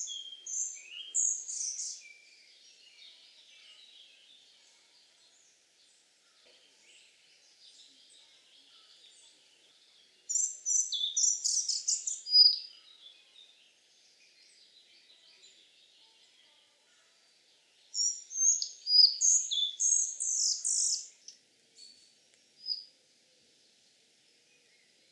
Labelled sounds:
Collared Flycatcher (Ficedula albicollis)
- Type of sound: song